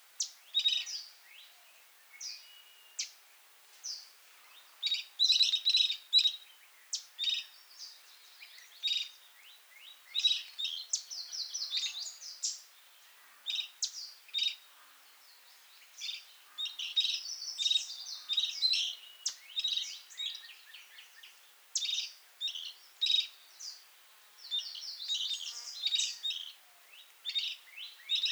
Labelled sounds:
Northern Beardless Tyrannulet (Camptostoma imberbe)
- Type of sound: call